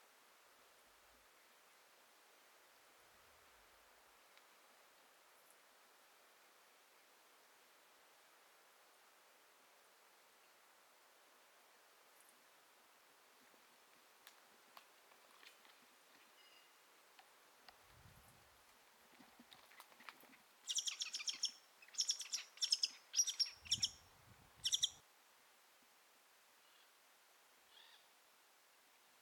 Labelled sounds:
Scimitar-billed Woodcreeper (Drymornis bridgesii)